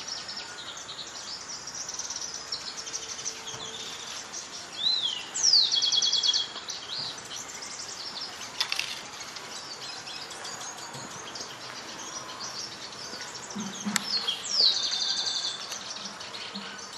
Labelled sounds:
Olivaceous Siskin (Spinus olivaceus)
- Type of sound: call